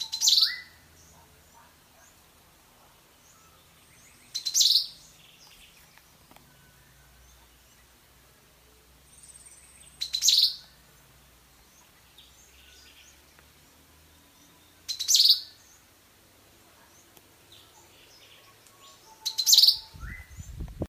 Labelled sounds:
Cabanis's Wren (Cantorchilus modestus)
- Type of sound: call